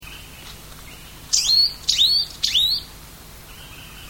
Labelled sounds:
Black-capped Foliage-gleaner (Philydor atricapillus)
- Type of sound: song
- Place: Parque do Zizo, Sao Paulo State, Brazil
- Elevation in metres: 630
- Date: 2005-11-24 7:55
- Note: calling from bamboo thicket